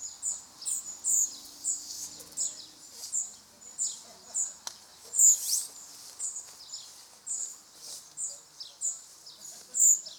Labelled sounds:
Mediterranean Flycatcher (Muscicapa tyrrhenica)
- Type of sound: call